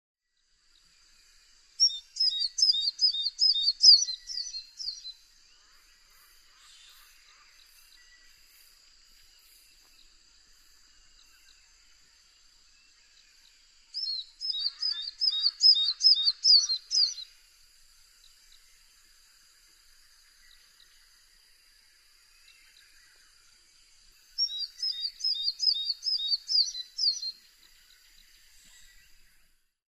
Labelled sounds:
Collared Sunbird (Hedydipna collaris)